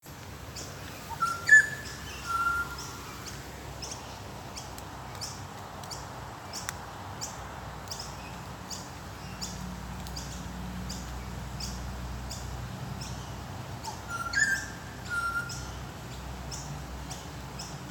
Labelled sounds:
Noisy Miner (Manorina melanocephala)
- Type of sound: begging call
- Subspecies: melanocephala
- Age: adult
- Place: Royal Botanic Garden Sydney (near Sydney), Council of the City of Sydney, New South Wales, Australia
- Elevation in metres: 10
- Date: 2022-03-27 07:30
- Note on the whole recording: begging call of nestling; nestling typically make this call relentlessly from sunrise to sunset